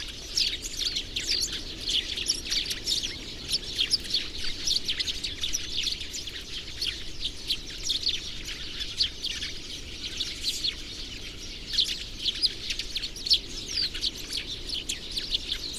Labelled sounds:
Eurasian Tree Sparrow (Passer montanus)
- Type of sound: call